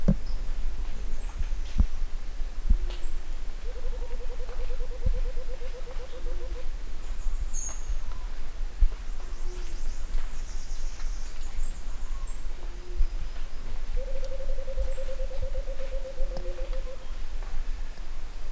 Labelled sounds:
Red-headed Barbet (Eubucco bourcierii)
- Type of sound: song
- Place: Distrito Metropolitano de Quito, Pichincha, Parroquia Nanegalito, Nueva Granada, Hacienda Los Yumbos, Ecuador
- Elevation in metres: 1600
- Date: 2023-09-23 08:19